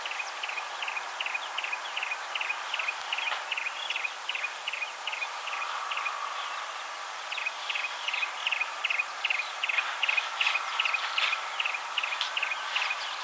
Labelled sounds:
Yellow-breasted Apalis (Apalis flavida)
- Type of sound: song
- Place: Lake Chala, Tanzania
- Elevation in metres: 950
- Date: 2011-11-26 07:30
- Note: bush country close to Tsavo, Kenya